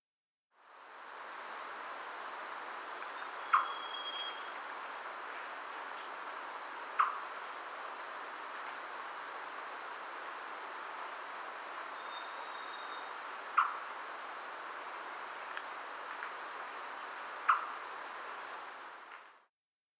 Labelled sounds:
Flame-fronted Barbet (Psilopogon armillaris)
- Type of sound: call
- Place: Gede Pangrango National Park, West Java Province, Java, Indonesia
- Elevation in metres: 1700
- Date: 2019-04-18 14:00